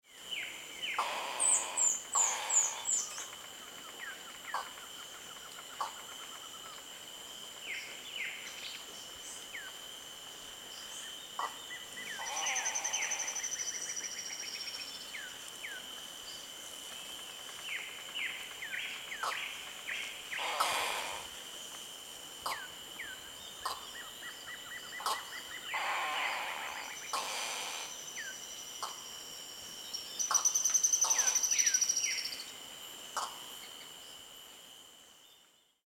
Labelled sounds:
Greater Ani (Crotophaga major)
- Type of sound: call
- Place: Awala-Yalimapo, digue, French Guiana
- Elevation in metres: 2